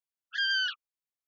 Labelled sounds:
Montagu's Harrier (Circus pygargus)
- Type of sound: flight call
- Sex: female
- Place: Powiat łowicki, województwo łódzkie, Poland
- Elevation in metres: 80
- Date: 2018-07-02 11:00
- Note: Rare call of females given in approaching other female in rather non aggressive way. Can be usual for young nesting females still begging for food to older females